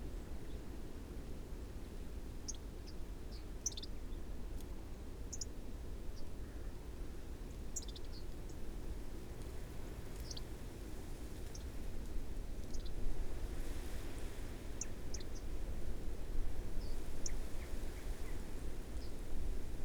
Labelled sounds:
Yellowhammer (Emberiza citrinella)
- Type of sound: call
- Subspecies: citrinella
- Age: adult
- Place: Ryedale District (near West Lutton), North Yorkshire, England, United Kingdom
- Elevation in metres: 100
- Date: 2021-10-27 08:08
- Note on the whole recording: Yellowhammer call ... not edited ... background noise ... two birds ... and distant sheep